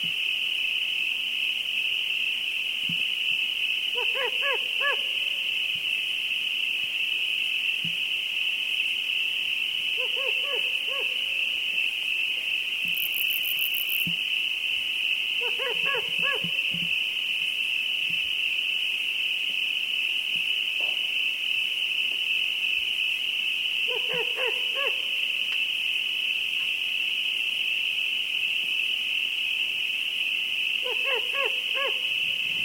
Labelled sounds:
Great Horned Owl (Bubo virginianus)
- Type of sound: call